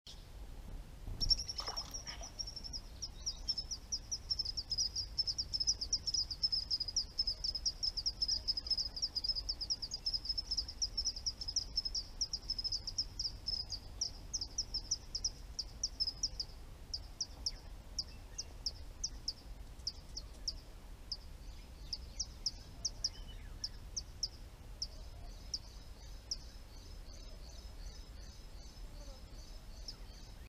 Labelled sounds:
Malachite Kingfisher (Corythornis cristatus)
- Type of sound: call
- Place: Taqah, Dhofar Governorate, Oman
- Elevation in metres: 10
- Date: 2016-03-16 09:00